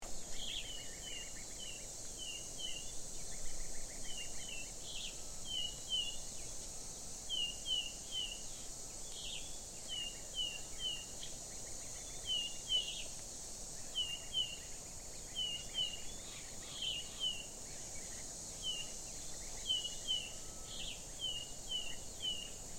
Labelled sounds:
White-browed Scrub Robin (Cercotrichas leucophrys)
- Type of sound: song
- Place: Tent with a view' lodge, Saadani, Tanzania
- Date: 2008-01-06